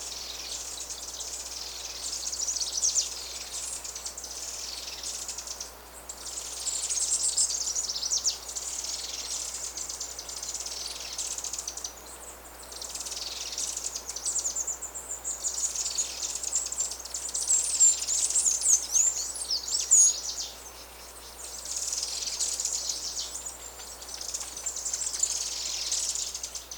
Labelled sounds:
Citrine Warbler (Myiothlypis luteoviridis)
- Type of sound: song